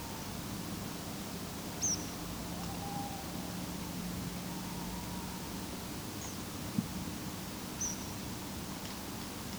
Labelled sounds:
Tree Pipit (Anthus trivialis)
- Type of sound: nocturnal flight call
- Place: Arrondissement de Tulle (near Lagarde-Marc-la-Tour), Corrèze, Nouvelle-Aquitaine, France
- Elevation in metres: 500
- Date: 2021-09-05 06:30